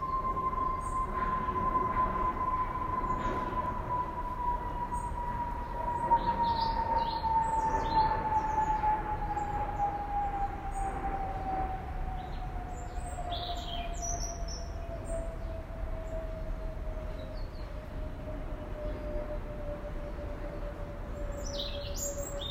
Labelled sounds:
European Robin (Erithacus rubecula)